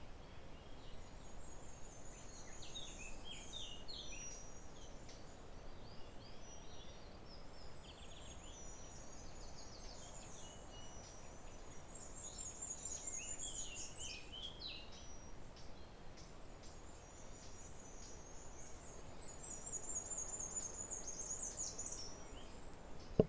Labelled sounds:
Goldcrest (Regulus regulus)
- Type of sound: song